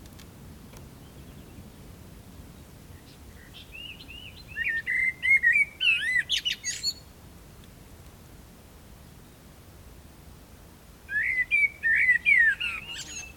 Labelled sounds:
Common Blackbird (Turdus merula)
- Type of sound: song